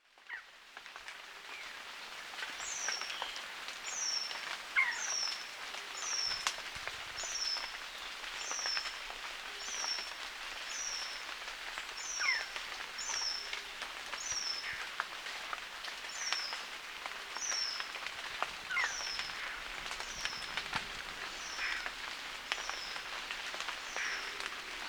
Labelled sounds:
Mountain Wren (Troglodytes solstitialis)
- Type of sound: call
- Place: Finca Buenos Aires, Vereda Los Alpes, Recetor, Casanare, Colombia
- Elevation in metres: 2050
- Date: 2015-04-12 06:20
- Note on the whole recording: ID accurancy: 90%. Habitat: Low montane second growth forest. Distance to mic: 30 m. Tascam DR-100MKII Reference: 150412_2353B